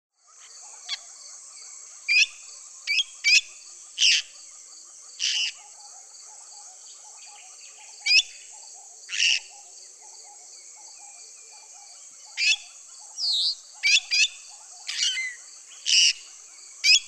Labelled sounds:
Brown-necked Parrot (Poicephalus fuscicollis)
- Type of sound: call
- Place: Marakissa, Kombo Central, West Coast Region, Gambia
- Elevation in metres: 20
- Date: 2018-06-28 07:30
- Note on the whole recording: Calls of a single perched bird